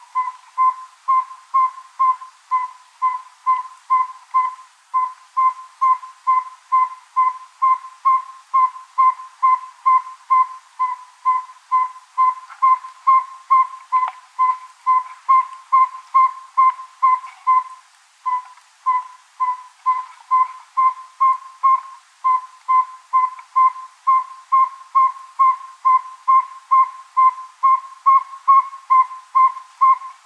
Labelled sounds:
Northern Saw-whet Owl (Aegolius acadicus)
- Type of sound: song